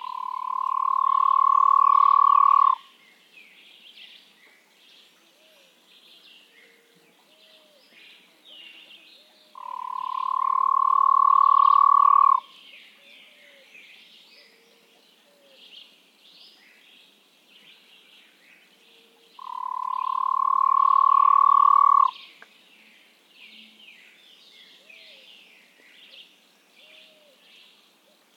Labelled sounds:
White-breasted Tapaculo (Eleoscytalopus indigoticus)
- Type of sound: song